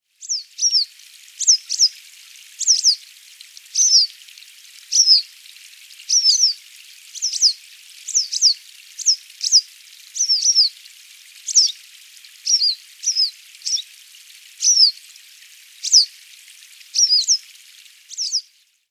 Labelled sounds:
Western Yellow Wagtail (Motacilla flava)
- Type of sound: call
- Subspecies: thunbergi
- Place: Sør-Fron, Oppland, Norway
- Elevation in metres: 800
- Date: 2012-06-26 18:00